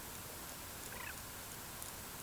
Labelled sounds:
Common Moorhen (Gallinula chloropus)
- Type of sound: nocturnal flight call
- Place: Ferrol (cerca de Valdoviño), A Coruña, Galicia, Spain
- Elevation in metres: 0
- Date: 2021-05-11 23:00